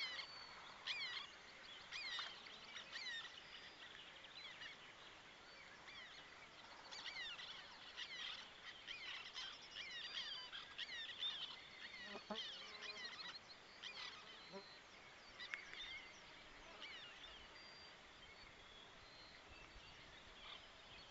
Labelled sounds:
White-winged Tern (Chlidonias leucopterus)
- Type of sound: flight call